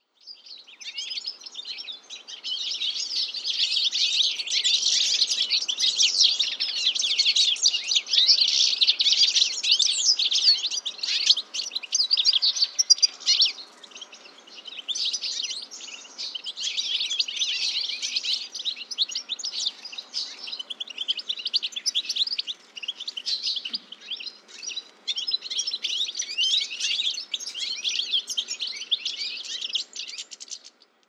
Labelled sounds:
European Goldfinch (Carduelis carduelis)
- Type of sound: call
- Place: Umeå stad, Västerbottens län, Sweden
- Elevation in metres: 10
- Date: 2021-11-14 07:00